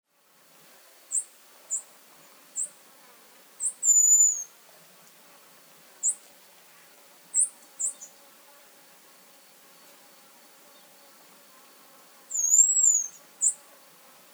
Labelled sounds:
Purplish-mantled Tanager (Iridosornis porphyrocephalus)
- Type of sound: call
- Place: RNA Arrierito Antioqueño, Anorí, Antioquia, Colombia
- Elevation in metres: 1800
- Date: 2017-01-22 10:18
- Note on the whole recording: One individual calling with another silent individual nearby. Habitat: primary forest